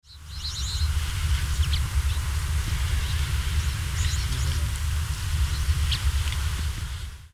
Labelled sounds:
Blyth's Pipit (Anthus godlewskii)
- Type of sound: call
- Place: Grenensøen, Skagen, Frederikshavn Municipality, North Denmark Region, Denmark
- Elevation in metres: 0
- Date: 2023-09-23 16:30